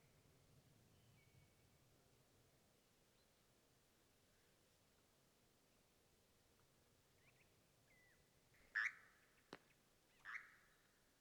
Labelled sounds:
European Nightjar (Caprimulgus europaeus)